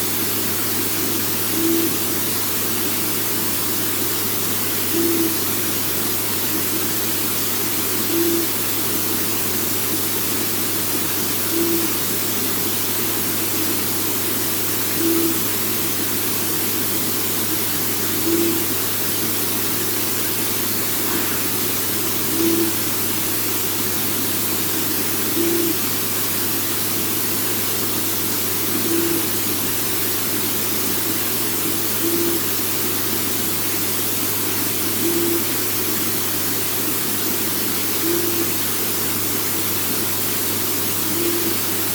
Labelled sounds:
Long-eared Owl (Asio otus)
- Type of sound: song